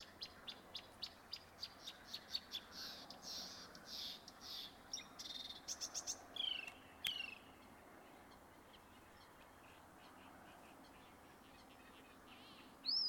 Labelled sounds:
Marsh Warbler (Acrocephalus palustris)
- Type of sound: song
- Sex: male
- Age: adult
- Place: Amsterdam, Amsterdam, Noord-Holland, Netherlands
- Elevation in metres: 0
- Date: 2023-06-07 03:30
- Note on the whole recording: Loud nocturnal song from 1 of two males located at the edge of a well populated neighbourhood